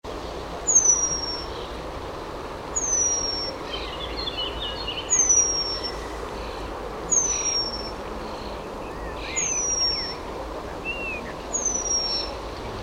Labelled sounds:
Eurasian Penduline Tit (Remiz pendulinus)
- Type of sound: call
- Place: Corte Franca, Provincia di Brescia, Lombardia, Italy
- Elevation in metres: 190
- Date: 2016-04-30 18:38